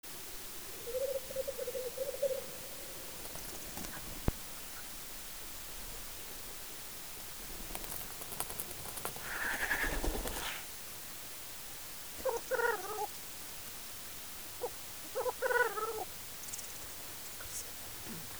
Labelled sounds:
Black Grouse (Lyrurus tetrix)
- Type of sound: song
- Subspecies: tetrix
- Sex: male
- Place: Kiknursky District, Kirovskaya oblast, Russian Federation
- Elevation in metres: 140
- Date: 2014-10-26 08:00